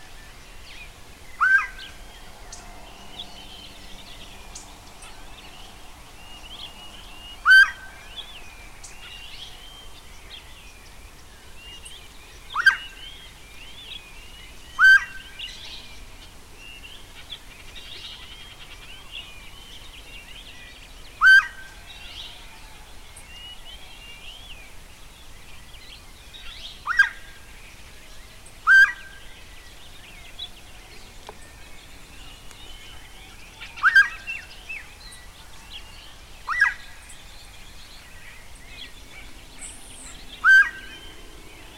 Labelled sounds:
Elegant Quail (Callipepla douglasii)
- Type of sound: song